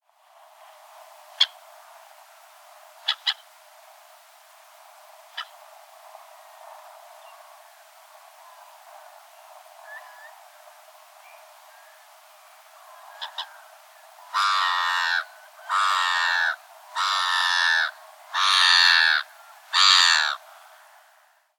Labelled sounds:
Black-headed Gull (Chroicocephalus ridibundus)
- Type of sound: call
- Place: Helmsand, Elpersbüttel, Dithmarschen, Germany
- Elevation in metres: 0
- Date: 2012-09-13
- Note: in the wadden sea